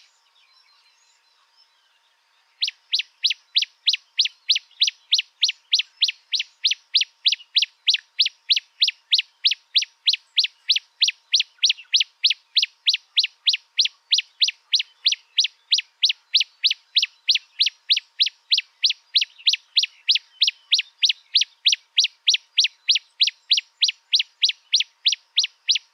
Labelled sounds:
Common Tailorbird (Orthotomus sutorius)
- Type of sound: song